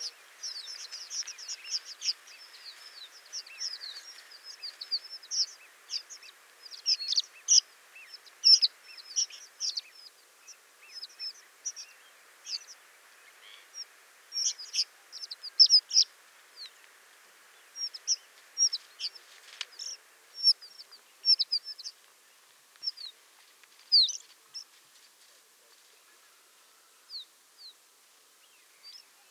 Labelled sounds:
Horned Lark (Eremophila alpestris)